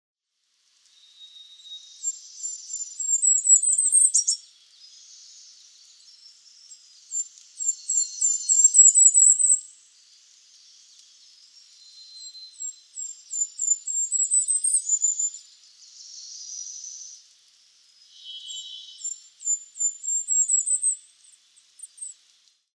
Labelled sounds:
Golden-crowned Kinglet (Regulus satrapa)
- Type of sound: song
- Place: Seward, Kenai Peninsula Borough, Alaska, United States
- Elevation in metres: 20
- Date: 2016-06-05 05:30